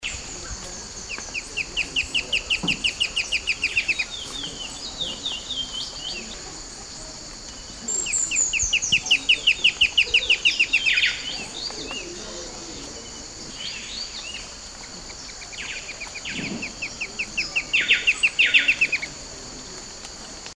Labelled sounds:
Moustached Antwren (Myrmotherula ignota)
- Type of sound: song
- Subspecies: obscura
- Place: Explor Napo lodge (river island), Peru
- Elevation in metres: 110
- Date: 2008-11-26 07:00